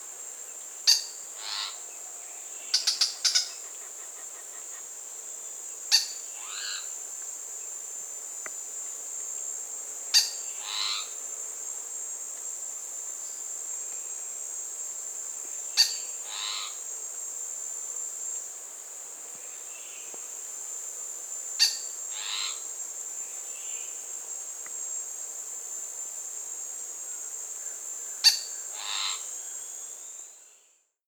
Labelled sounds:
Little Cuckoo (Coccycua minuta)
- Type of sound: call
- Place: Mana Dulce, Cundinamarca, Colombia
- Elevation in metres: 380
- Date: 2020-06-07 08:30
- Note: same ind. as XC566084